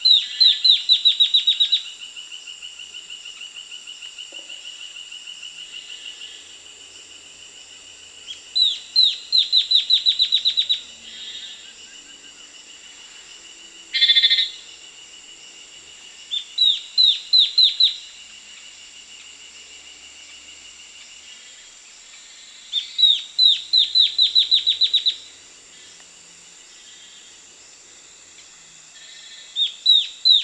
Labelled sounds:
Dot-winged Antwren (Microrhopias quixensis)